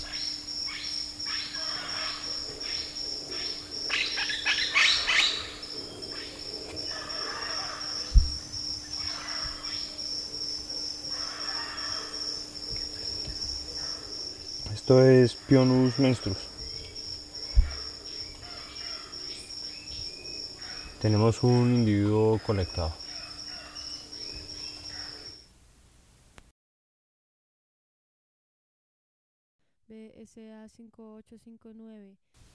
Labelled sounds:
Blue-headed Parrot (Pionus menstruus)